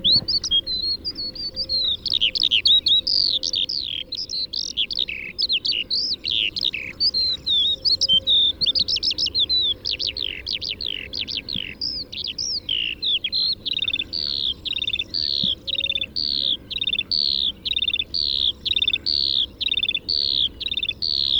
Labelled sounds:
Eurasian Skylark (Alauda arvensis)
- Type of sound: song
- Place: Braccagni, Grosseto, Italy
- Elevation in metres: 30
- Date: 2012-05-01 06:30